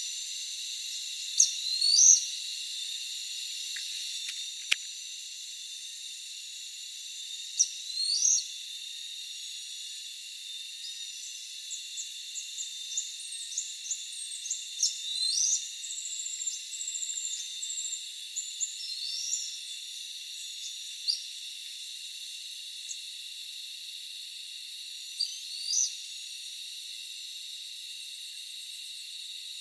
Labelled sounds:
Southern Sooty Woodpecker (Mulleripicus fuliginosus)
- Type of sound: call
- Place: PICOP, Bislig, Mindanao, Philippines
- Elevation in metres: 160
- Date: 2016-05-31 11:00